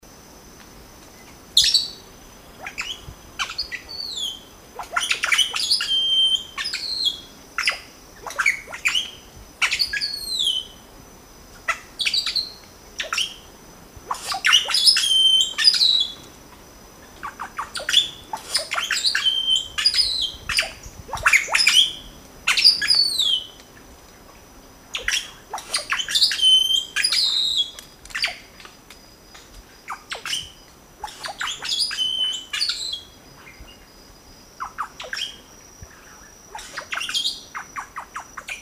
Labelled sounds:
Red-bellied Grackle (Hypopyrrhus pyrohypogaster)
- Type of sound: call
- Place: RNA Arrierito Antioqueño, Anorí, Antioquia, Colombia
- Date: 2009-02-11 11:00
- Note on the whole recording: one bird calling in a group of 5 birds